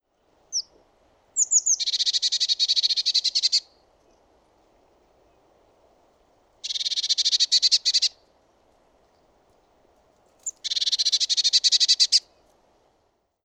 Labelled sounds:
Eurasian Blue Tit (Cyanistes caeruleus)
- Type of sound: call
- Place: Norrmjöle fiskehamn, Sweden
- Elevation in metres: 0
- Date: 2019-12-19 09:00